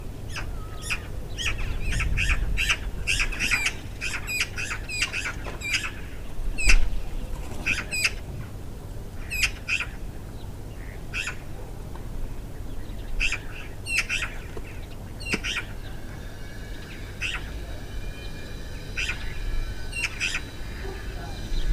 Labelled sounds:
Eurasian Magpie (Pica pica)
- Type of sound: call
- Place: 's-Gravenzande, Westland, Zuid-Holland, Netherlands
- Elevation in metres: 0
- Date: 2021-06-12 08:43